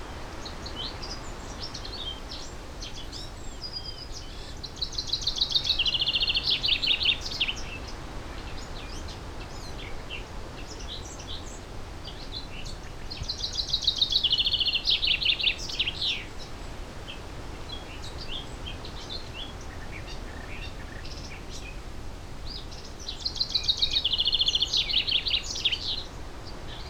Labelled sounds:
Common Chaffinch (Fringilla coelebs)
- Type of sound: song